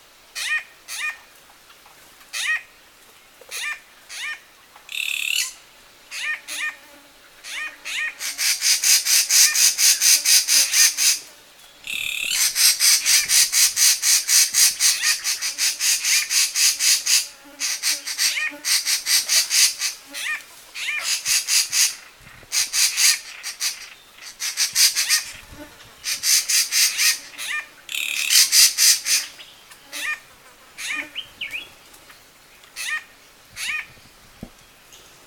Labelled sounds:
Racket-tailed Treepie (Crypsirina temia)
- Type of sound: call